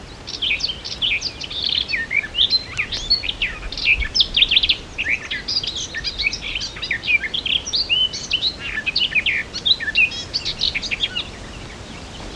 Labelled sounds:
Garden Warbler (Sylvia borin)
- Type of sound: song
- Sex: male
- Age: adult
- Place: Nordmaling Municipality, Västerbottens län, Sweden
- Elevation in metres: 150
- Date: 2021-05-30 08:00